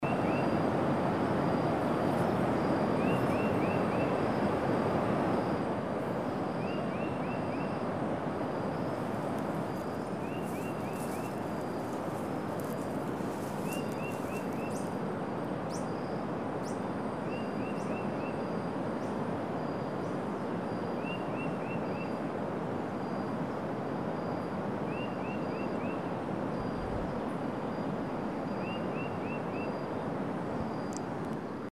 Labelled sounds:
Yellow-browed Shrike-Vireo (Vireolanius eximius)
- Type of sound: song
- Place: Arauca, Tame, Vda. Sabanas de la Vieja, Predio El Oso, Colombia
- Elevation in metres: 850
- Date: 2011-07-28 05:56
- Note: Secundary humid forest in Eastern Colombian Andes foothills